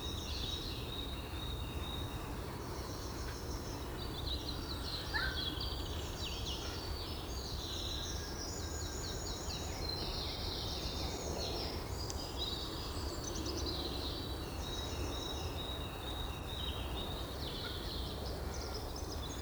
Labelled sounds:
Lady Amherst's Pheasant (Chrysolophus amherstiae)
- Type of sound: call